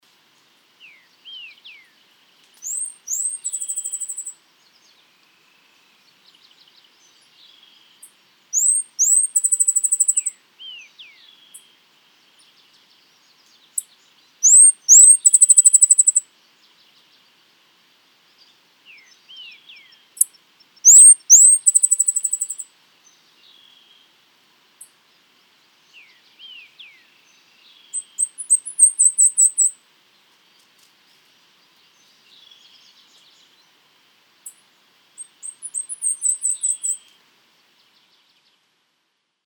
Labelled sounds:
Sao Francisco Sparrow (Arremon franciscanus)
- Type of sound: song
- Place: Palmeiras, Chapada Diamantina, Bahia., Brazil
- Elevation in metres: 800
- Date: 2004-03-28 06:24
- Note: Same bird, after playback. Two different vocalizations